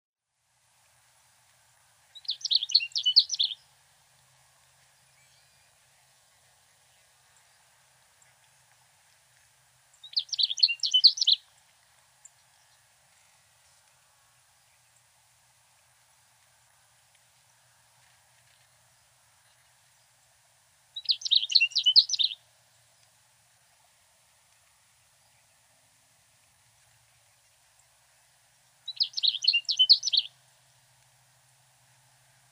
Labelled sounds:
Bell's Sparrow (Artemisiospiza belli)
- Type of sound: song
- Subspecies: belli
- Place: Sheephead Mt Rd by I-8 rest area, N of Buckman Springs Rd, Cleveland National Forest, San Diego Co, California, United States
- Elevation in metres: 1400
- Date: 2013-04-26 09:15